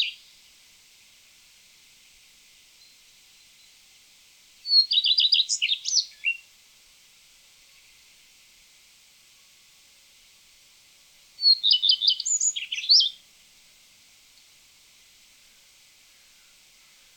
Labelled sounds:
Common Redstart (Phoenicurus phoenicurus)
- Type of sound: song